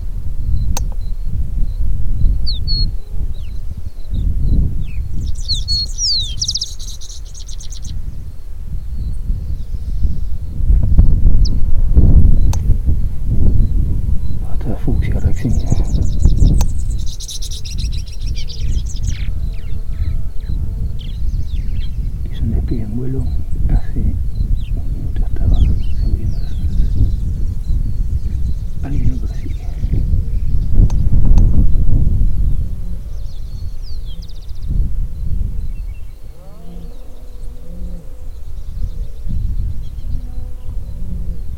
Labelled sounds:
Greater Yellow Finch (Sicalis auriventris)
- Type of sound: song